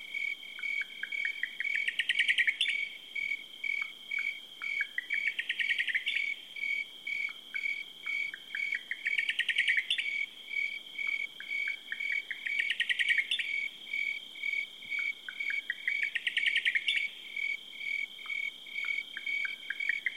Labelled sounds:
Buff-collared Nightjar (Antrostomus ridgwayi)
- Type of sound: song